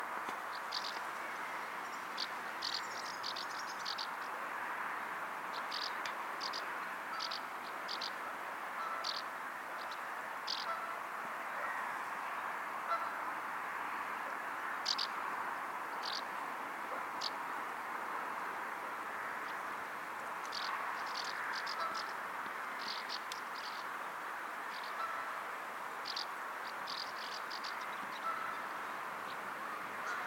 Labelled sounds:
Common House Martin (Delichon urbicum)
- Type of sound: call
- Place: Rostellan Lake, County Cork, Ireland
- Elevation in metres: 0
- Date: 2018-05-25 17:23